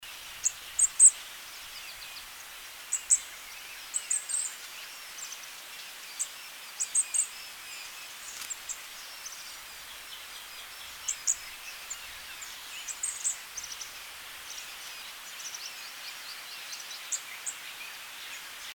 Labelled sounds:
Abyssinian Thrush (Turdus abyssinicus)
- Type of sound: call
- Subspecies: abyssinicus
- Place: Kirinyaga County, Kenya
- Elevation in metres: 2100
- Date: 2018-11-13 15:05